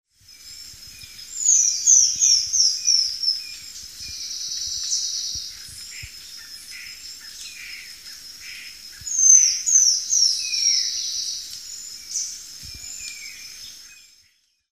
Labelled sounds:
White-eyed Stipplethroat (Epinecrophylla leucophthalma)
- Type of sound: song
- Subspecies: sordida
- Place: Cristalino Jungle Lodge, MT, Brazil
- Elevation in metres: 250
- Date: 2006-06-25
- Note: Bird was traveling with mixed flock